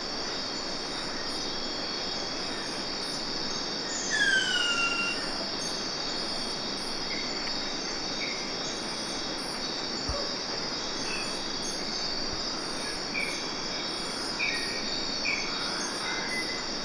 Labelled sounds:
Fearful Owl (Asio solomonensis)